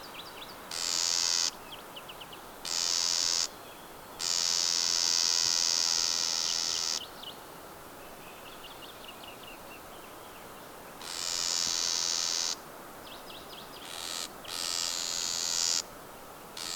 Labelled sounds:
Chinese Bush Warbler (Locustella tacsanowskia)
- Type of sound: song